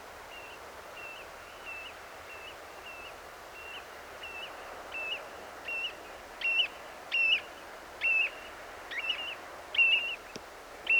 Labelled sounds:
Common Ringed Plover (Charadrius hiaticula)
- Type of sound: nocturnal flight call
- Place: Île-de-Sein, Finistère, Bretagne, France
- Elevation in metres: 0
- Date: 2020-09-01 01:00